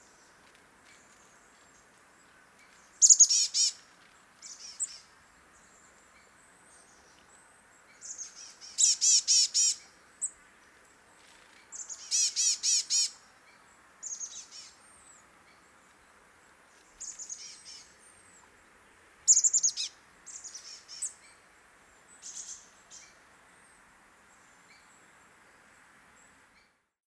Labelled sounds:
Chestnut-backed Chickadee (Poecile rufescens)
- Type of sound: call